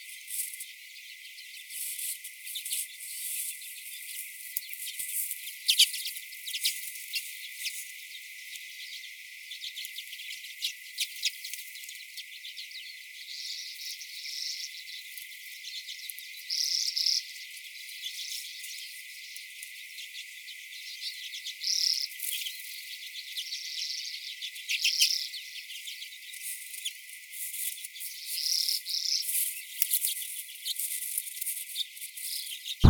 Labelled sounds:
Arctic Redpoll (Acanthis hornemanni)